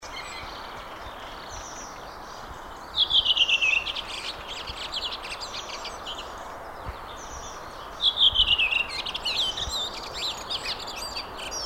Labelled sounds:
Redwing (Turdus iliacus)
- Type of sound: song
- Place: Espoo (near Esbo), Helsinki, Uusimaa, Finland
- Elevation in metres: 10
- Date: 2009-04-28 05:45